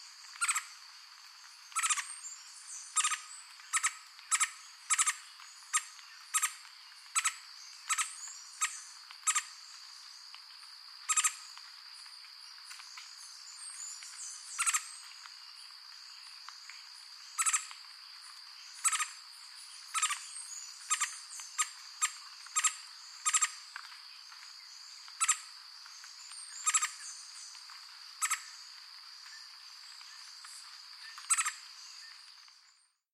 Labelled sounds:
Guayaquil Woodpecker (Campephilus gayaquilensis)
- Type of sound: call
- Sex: female
- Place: Un Poco del Choco, Pichincha, Ecuador
- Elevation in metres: 1300
- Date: 2015-02-09 08:00